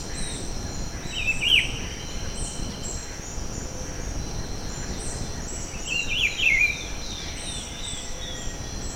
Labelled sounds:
Rufous-browed Peppershrike (Cyclarhis gujanensis)
- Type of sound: song
- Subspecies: gujanensis
- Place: Novo Repartimento, Pará, Brazil
- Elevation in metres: 130
- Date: 2018-01-22 08:30